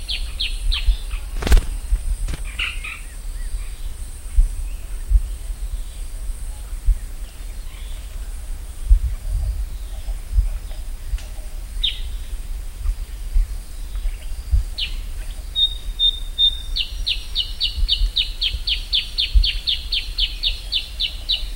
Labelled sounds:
Black-headed Bulbul (Brachypodius melanocephalos)
- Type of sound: call